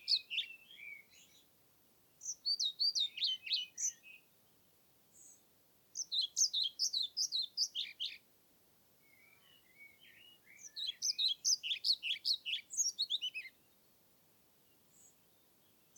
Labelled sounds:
European Pied Flycatcher (Ficedula hypoleuca)
- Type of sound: song